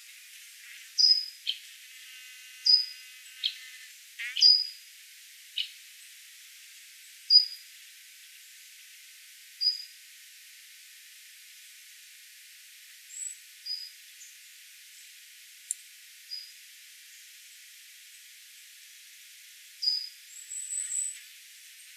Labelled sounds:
Goldcrest (Regulus regulus)
- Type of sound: call